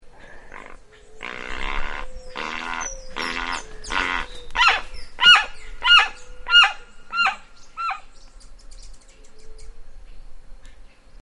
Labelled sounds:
White-winged Guan (Penelope albipennis)
- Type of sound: call
- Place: Chaparri Lodge, Lambayeque, Peru
- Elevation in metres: 440
- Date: 2011-05-09 07:31
- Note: grunt that builds up to a hackle